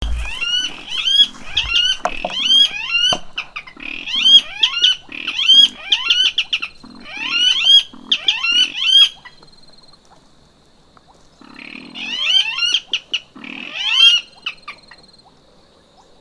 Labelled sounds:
Blackish Rail (Pardirallus nigricans)
- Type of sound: duet
- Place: Monte Alegre, Telêmaco Borba, Paraná, Brazil
- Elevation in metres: 850
- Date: 2014-07-15 16:30
- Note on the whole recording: FCF01111 - Fonoteca Casa da Floresta